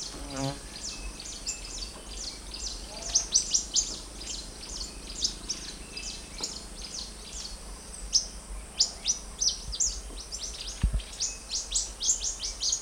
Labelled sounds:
Chinese Leaf Warbler (Phylloscopus yunnanensis)
- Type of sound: song